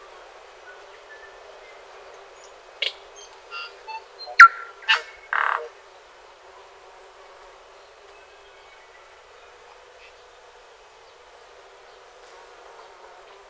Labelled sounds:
Tui (Prosthemadera novaeseelandiae)
- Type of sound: song
- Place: Rakiura National Park (near Oban), Southland District, Southland, New Zealand
- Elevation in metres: 20
- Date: 2014-01-10 12:00